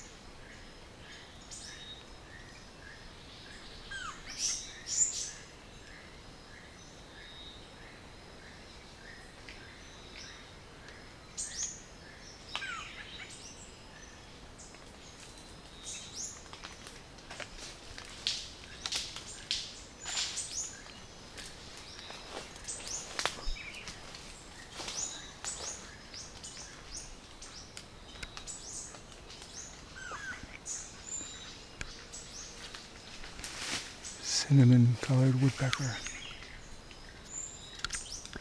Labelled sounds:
Chestnut-colored Woodpecker (Celeus castaneus)
- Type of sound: call